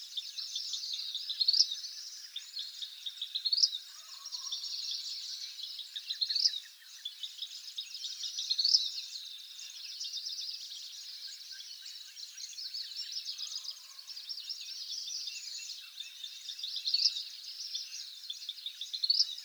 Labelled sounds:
Vermilion Flycatcher (Pyrocephalus obscurus)
- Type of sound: dawn song